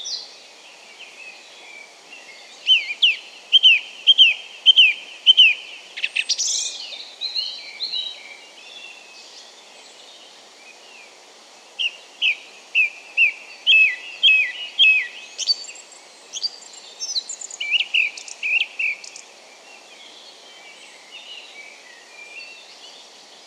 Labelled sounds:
Song Thrush (Turdus philomelos)
- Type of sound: song